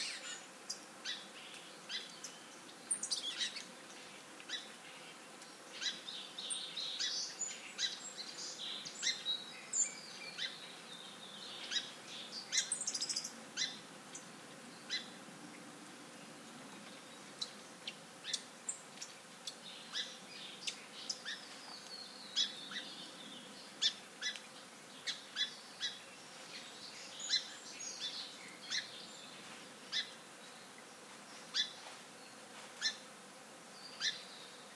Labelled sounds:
Song Sparrow (Melospiza melodia)